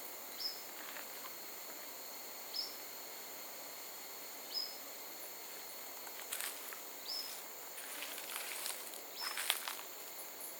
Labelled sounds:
Melanesian Whistler (Pachycephala chlorura)
- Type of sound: call